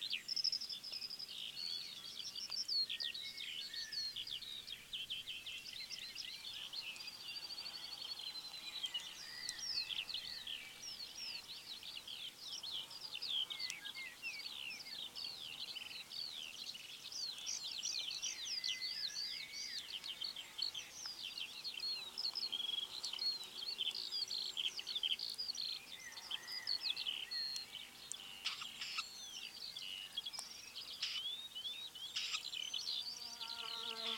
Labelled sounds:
Red-backed Shrike (Lanius collurio)